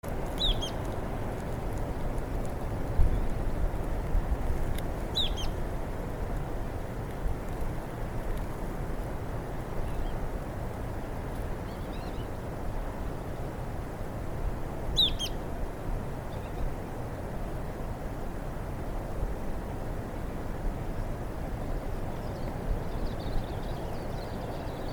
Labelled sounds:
Cape Rockjumper (Chaetops frenatus)
- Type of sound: call
- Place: Rooi Els, South Africa
- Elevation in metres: 50
- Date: 2012-06-03 09:15